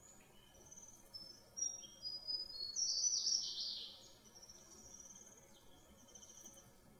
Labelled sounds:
Slaty-bellied Tesia (Tesia olivea)
- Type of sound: song
- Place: Bao Shan Shi, Yun Nan Sheng, China
- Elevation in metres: 1600
- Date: 2023-01-28 10:57